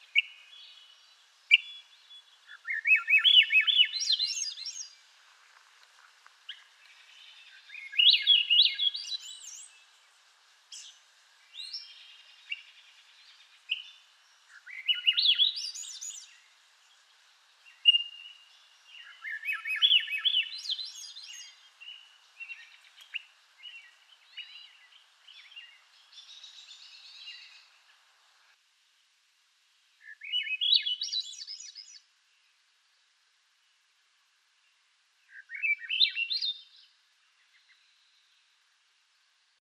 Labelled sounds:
Swainson's Thrush (Catharus ustulatus)